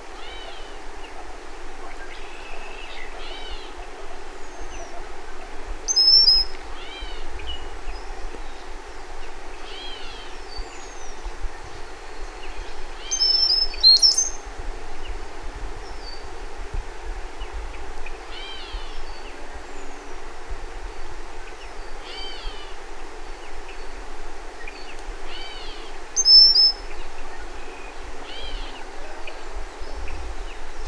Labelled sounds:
Brown-headed Cowbird (Molothrus ater)
- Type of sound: call